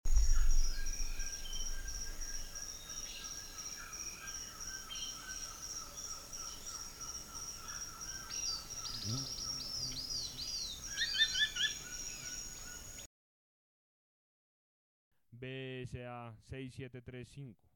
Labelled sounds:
Brown Jacamar (Brachygalba lugubris)